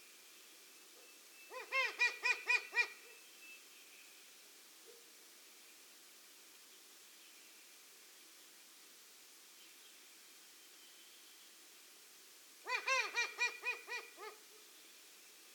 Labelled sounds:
Eurasian Eagle-Owl (Bubo bubo)
- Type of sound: call